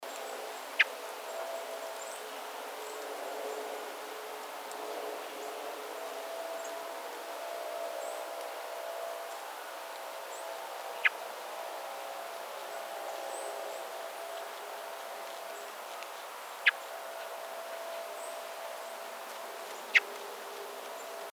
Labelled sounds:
Hermit Thrush (Catharus guttatus)
- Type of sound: call
- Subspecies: faxoni
- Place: Elsen's Hill, DuPage County, Illinois, United States
- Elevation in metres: 240
- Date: 2016-10-21 08:57